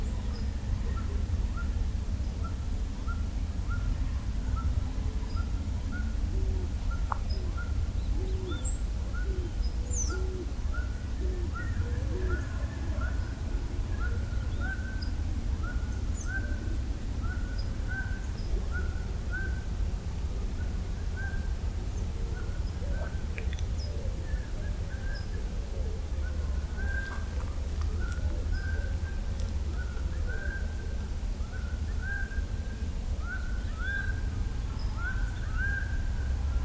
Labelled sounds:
Laughing Falcon (Herpetotheres cachinnans)
- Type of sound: song
- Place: Sede campestre da ADUFG, Hidrolândia, Goiás, Brazil
- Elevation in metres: 750
- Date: 2023-06-24 7:44